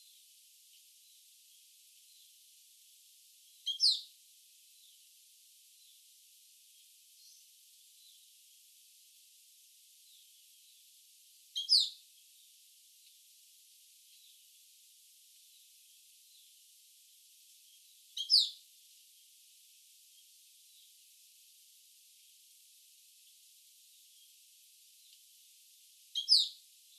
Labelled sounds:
Striolated Manakin (Machaeropterus striolatus)
- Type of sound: song